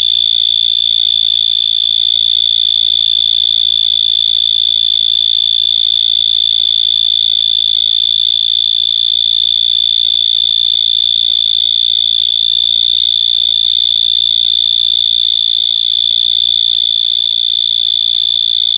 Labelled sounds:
Vineyard Mole-cricket (Gryllotalpa vineae)
- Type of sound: calling song